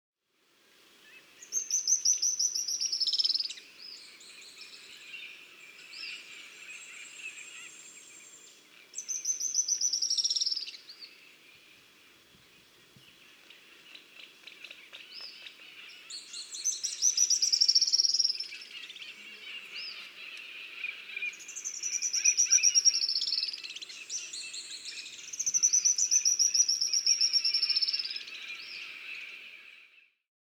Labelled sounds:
Stripe-crowned Spinetail (Cranioleuca pyrrhophia)
- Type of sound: song
- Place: Calilegua NP, Jujuy, Argentina
- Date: 2013-10-20 11:00